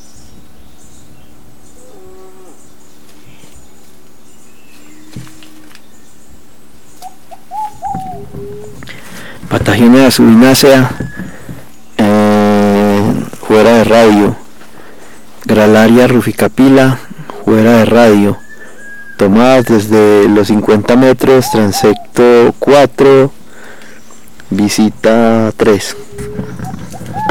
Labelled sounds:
Ruddy Pigeon (Patagioenas subvinacea)